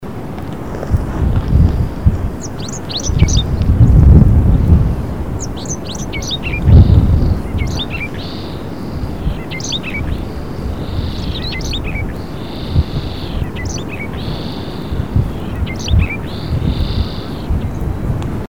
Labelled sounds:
Correndera Pipit (Anthus correndera)
- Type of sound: song
- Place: Reserva Otamendi-Buenos Aires, Argentina
- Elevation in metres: 100
- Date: 2007-08-19 11:00